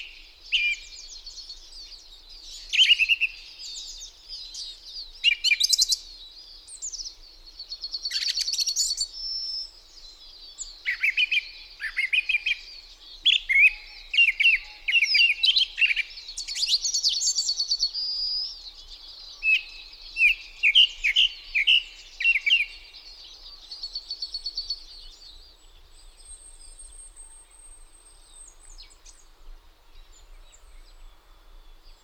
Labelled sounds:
Song Thrush (Turdus philomelos)
- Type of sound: song